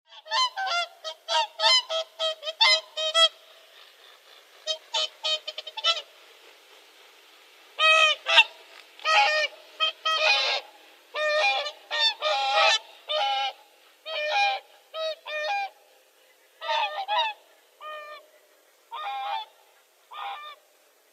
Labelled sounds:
Whooper Swan (Cygnus cygnus)
- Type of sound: flight call
- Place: Coastal meadows near Põgari-Sassi, Estonia
- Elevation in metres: 0
- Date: 2017-11-01 09:27
- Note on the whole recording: Flying overhead, not seen. Recorded from webcam Põgari-Sassi, Ridala Parish, Lääne maakond, Estonia